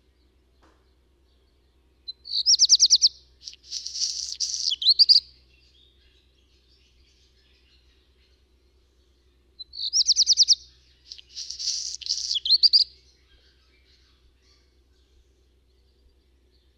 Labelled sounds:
Black Redstart (Phoenicurus ochruros)
- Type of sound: song